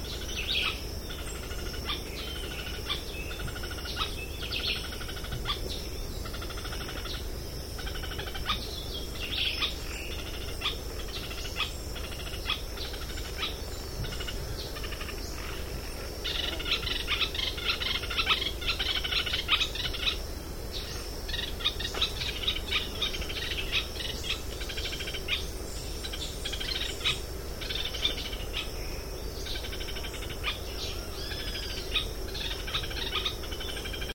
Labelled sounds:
Rufous-capped Spinetail (Synallaxis ruficapilla)